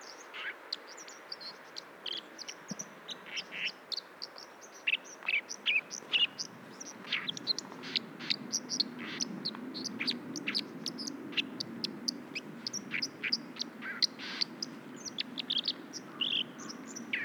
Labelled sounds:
White-throated Dipper (Cinclus cinclus)
- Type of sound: song